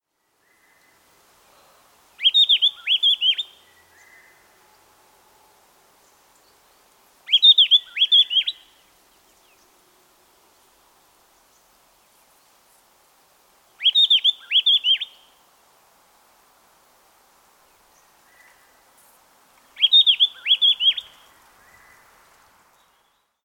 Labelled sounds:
Tawny-breasted Wren-Babbler (Spelaeornis longicaudatus)
- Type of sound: song
- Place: Mawkdok Viewpoint trail, Meghalaya, India
- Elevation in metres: 1900
- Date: 2017-03-10 12:30